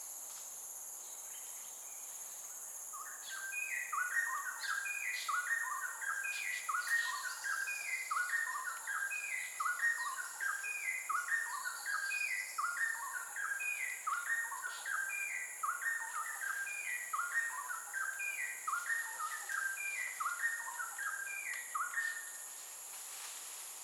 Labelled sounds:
Violet Cuckoo (Chrysococcyx xanthorhynchus)
- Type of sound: song